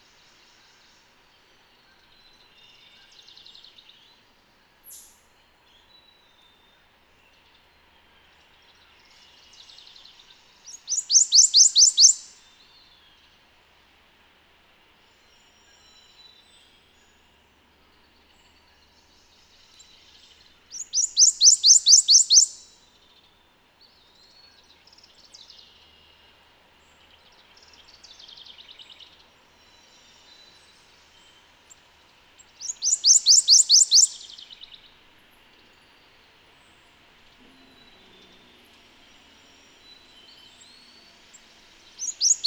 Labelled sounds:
Prothonotary Warbler (Protonotaria citrea)